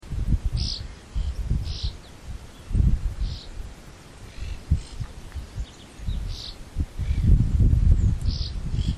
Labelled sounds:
Southern Rough-winged Swallow (Stelgidopteryx ruficollis)
- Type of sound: song
- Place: Brazil Banhado do Maçarico, Rio Grande, Rio Grande do Sul, Brazil
- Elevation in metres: 11
- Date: 2011-10-23 15:00